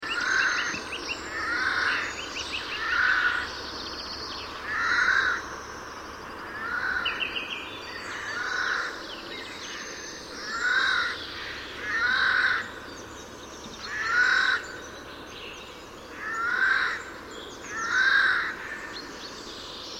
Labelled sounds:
Eurasian Jay (Garrulus glandarius)
- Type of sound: call
- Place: Pizay, Ain, Auvergne-Rhône-Alpes, France
- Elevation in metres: 280
- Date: 2018-03-18 10:00